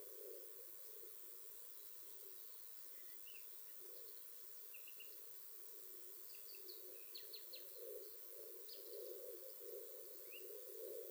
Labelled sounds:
Eurasian Blackcap (Sylvia atricapilla)
- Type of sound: song